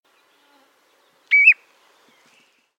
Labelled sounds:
Common Ringed Plover (Charadrius hiaticula)
- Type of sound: alarm call, call
- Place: Kvelia, Lierne, Trøndelag, Norway
- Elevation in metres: 320
- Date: 2020-06-21 23:30